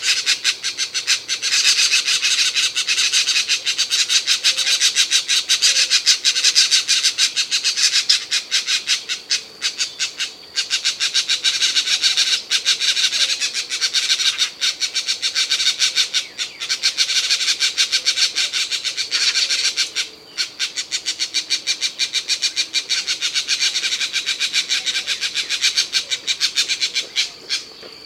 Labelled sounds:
Green Jay (Cyanocorax luxuosus)
- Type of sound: call